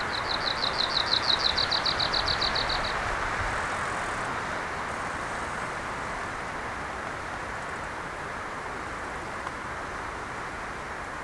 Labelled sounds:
Arctic Warbler (Phylloscopus borealis)
- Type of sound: song